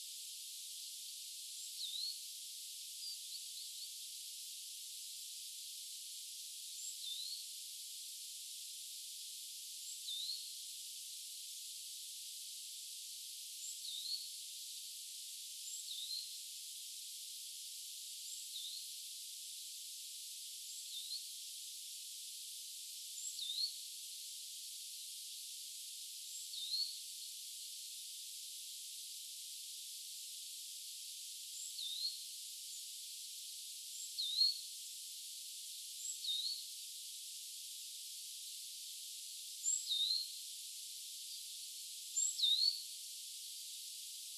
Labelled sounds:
Coal Tit (Periparus ater)
- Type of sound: song